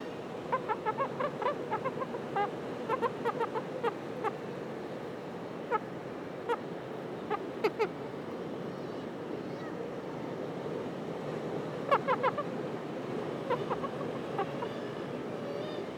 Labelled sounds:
Black-legged Kittiwake (Rissa tridactyla)
- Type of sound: call
- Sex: male
- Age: adult
- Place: Northumberland, England, United Kingdom
- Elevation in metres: 10
- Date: 1998-05-22 14:00
- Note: very quiet call accompanies head-bobbing, very close, mic in nest